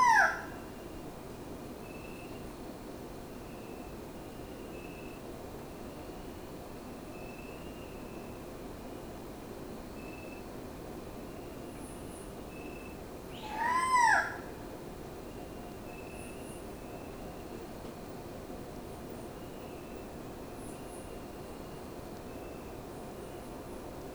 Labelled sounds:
Black-banded Owl (Strix huhula)
- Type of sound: call